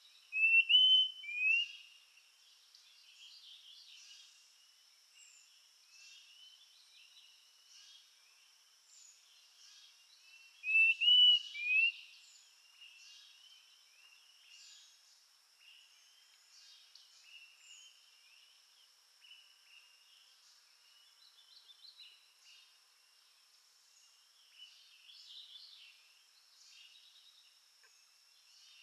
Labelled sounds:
Greater Pewee (Contopus pertinax)